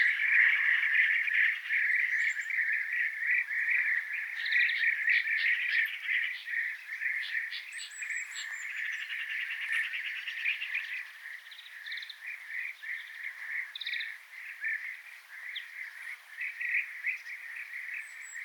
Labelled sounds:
European Bee-eater (Merops apiaster)
- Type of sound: flight call